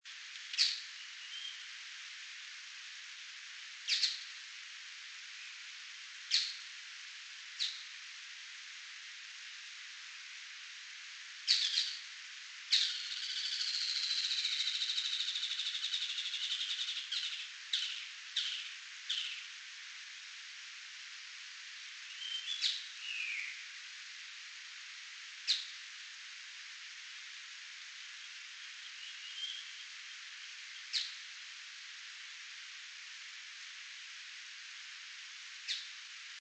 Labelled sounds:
Ash-colored Tapaculo (Myornis senilis)
- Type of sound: call, song
- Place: Colombia, Tolima, Anzoategui, Palomar, Parche de Roble
- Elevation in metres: 2800
- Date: 2007-05-09 9:35